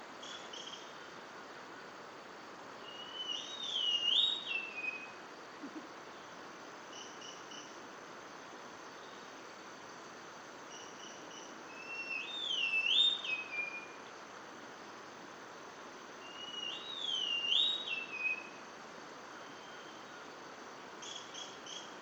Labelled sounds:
Foothill Schiffornis (Schiffornis aenea)
- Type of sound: song
- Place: Wildsumaco, 5km NW Guagua Sumaco, Napo, Ecuador
- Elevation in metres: 1300
- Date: 2013-06-16 08:30
- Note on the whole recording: At the edge of primary and secondary forest. Sitting about 5 meters up